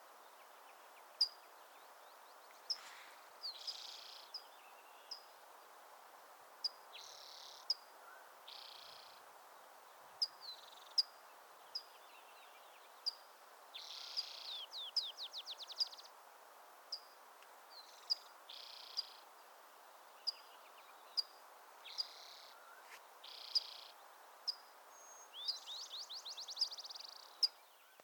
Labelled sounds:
California Towhee (Melozone crissalis)
- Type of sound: call